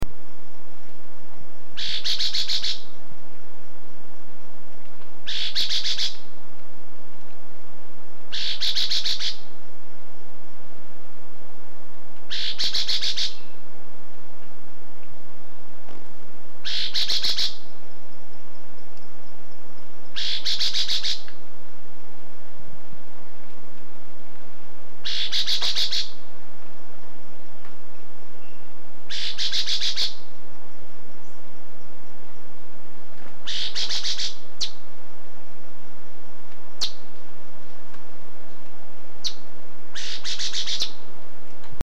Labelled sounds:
Chestnut-bellied Euphonia (Euphonia pectoralis)
- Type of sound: call
- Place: Reserva Ecológica de Guapiaçu, RJ, Brazil
- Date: 2007-06-26 12:40